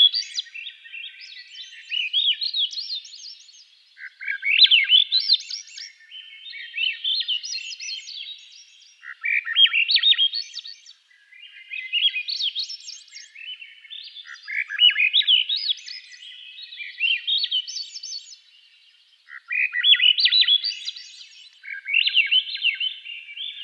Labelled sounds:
Swainson's Thrush (Catharus ustulatus)
- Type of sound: song